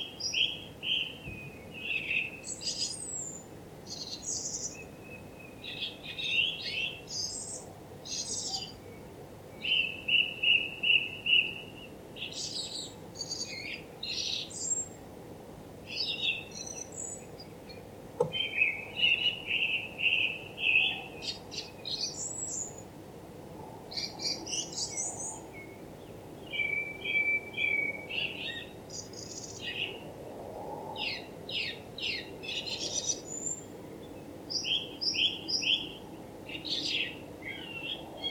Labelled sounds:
Song Thrush (Turdus philomelos)
- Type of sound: song